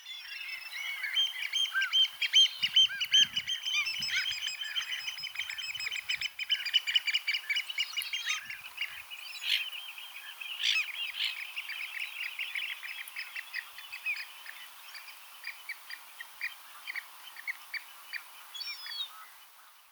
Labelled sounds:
Eurasian Oystercatcher (Haematopus ostralegus)
- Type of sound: call
- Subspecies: ostralegus
- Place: Storøykilen, Bærum, Akershus, Norway
- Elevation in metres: 0
- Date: 2018-04-15 17:30
- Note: Excited calls by a presumed pair